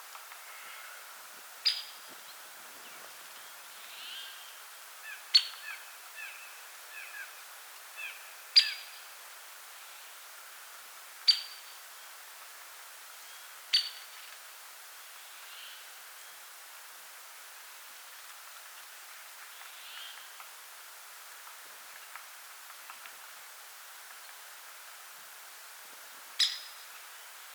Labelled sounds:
White-headed Woodpecker (Leuconotopicus albolarvatus)